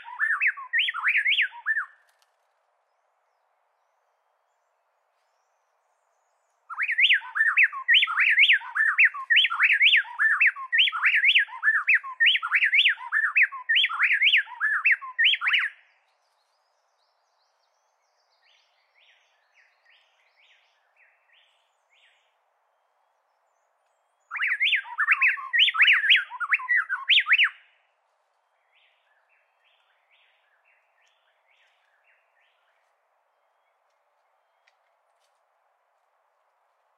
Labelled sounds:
Plain-tailed Wren (Pheugopedius euophrys)
- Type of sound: duet